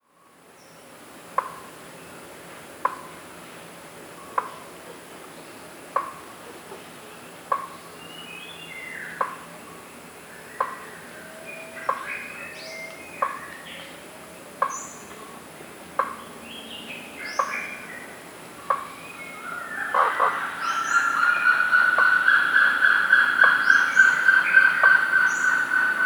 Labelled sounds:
Red-billed Malkoha (Zanclostomus javanicus)
- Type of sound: call, song
- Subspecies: pallidus
- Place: Khlong Mon Substation, Khlong Saeng Wildlife Sanctuary, Suratthani Province, Thailand
- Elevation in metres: 130
- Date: 2016-03-15 09:20
- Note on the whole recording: Same bird(s) as XC307470